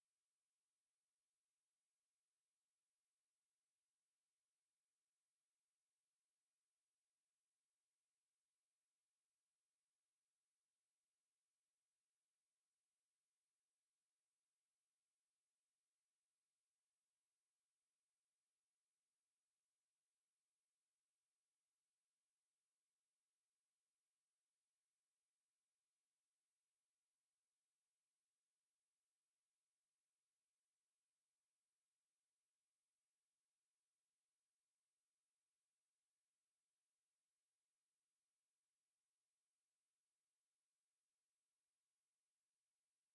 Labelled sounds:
Crested Drongo (Dicrurus forficatus)
- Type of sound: call